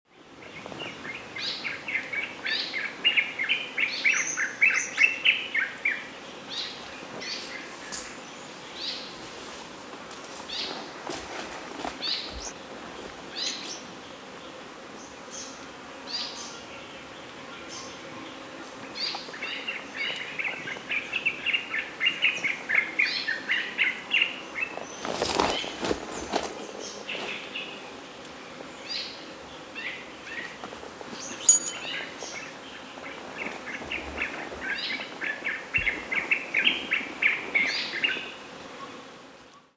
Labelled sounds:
Yellow-whiskered Greenbul (Eurillas latirostris)
- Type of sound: song
- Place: Gwassi Hills, Kenya
- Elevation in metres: 2100
- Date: 2017-03-27 09:30